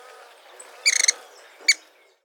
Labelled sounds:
Fiery-throated Hummingbird (Panterpe insignis)
- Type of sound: call
- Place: San Gerardo de Dota, Dota, San José Province, Costa Rica
- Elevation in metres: 2200
- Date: 2022-04-11 14:30